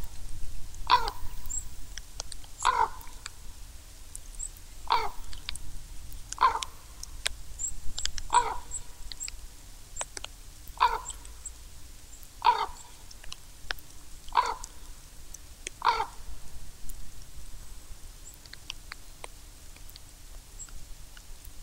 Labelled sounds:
Northern Raven (Corvus corax)
- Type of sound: call